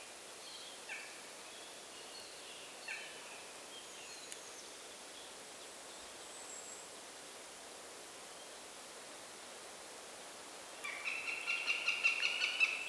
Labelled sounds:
Northern Goshawk (Accipiter gentilis)
- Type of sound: song